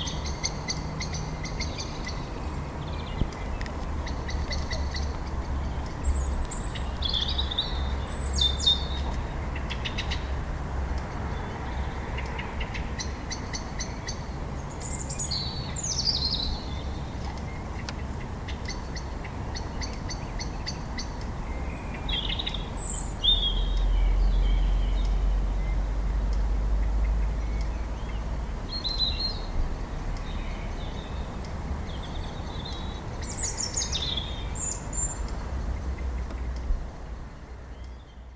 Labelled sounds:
European Robin (Erithacus rubecula)
- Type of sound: song